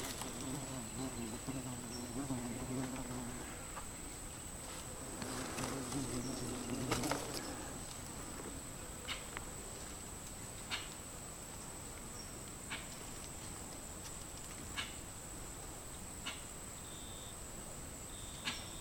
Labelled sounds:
Pale-winged Trumpeter (Psophia leucoptera)
- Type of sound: call
- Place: Cacha Tigre Post, PN Cordillera Azul, San Martin, Peru
- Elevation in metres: 700
- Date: 2012-10-01 13:30